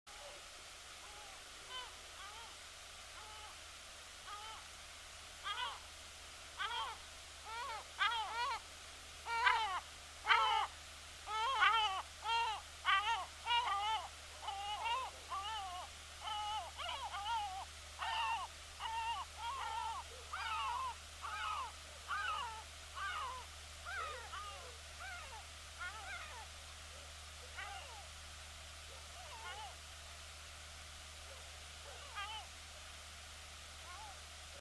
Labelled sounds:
Yellow-legged Gull (Larus michahellis)
- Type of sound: call
- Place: salinas de bonanza, sanlúcar de barrameda, cádiz, andalucía, Spain
- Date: 2016-08-07